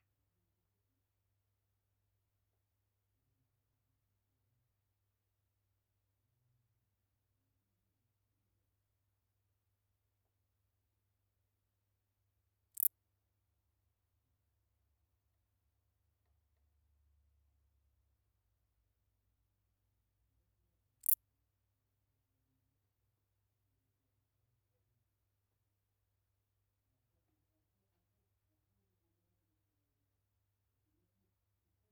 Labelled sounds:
Corsican Saddle Bush-cricket (Corsteropleurus chopardi)
- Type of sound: calling song
- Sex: male
- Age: adult
- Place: Corsica, L'Ospedale, near refuge at Cartalavone, 11VIII2006, France
- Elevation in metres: 1300
- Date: 2006-08-16 22:50
- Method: studio recording